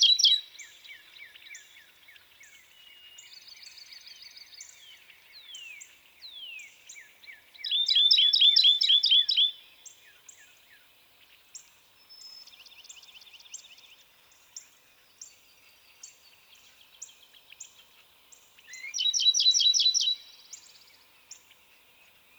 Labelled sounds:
Bachman's Sparrow (Peucaea aestivalis)
- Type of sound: song